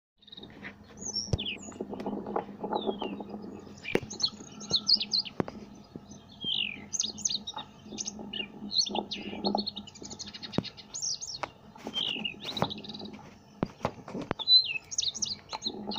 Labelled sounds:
Rufous-tailed Scrub Robin (Cercotrichas galactotes)
- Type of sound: song
- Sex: male
- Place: Thessaloniki, Central Macedonia, Decentralized Administration of Macedonia and Thrace, Greece
- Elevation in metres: 0
- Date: 2019-06-09 08:00